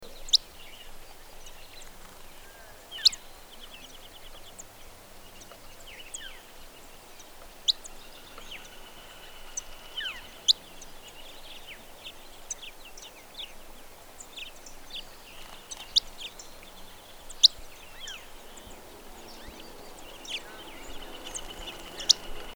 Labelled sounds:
Buff-breasted Flycatcher (Empidonax fulvifrons)
- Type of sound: call
- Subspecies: rubicundus
- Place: Bajío Largo, Durango, Mexico
- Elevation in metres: 2300
- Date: 2015-04-13 08:33